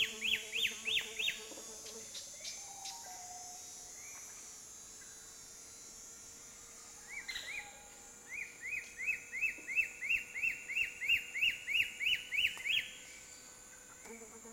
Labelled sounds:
Wing-banded Antbird (Myrmornis torquata)
- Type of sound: song